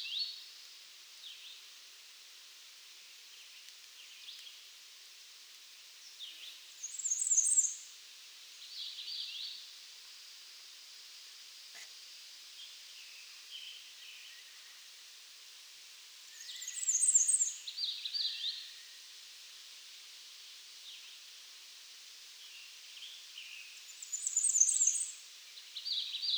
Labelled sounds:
Bay-breasted Warbler (Setophaga castanea)
- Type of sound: song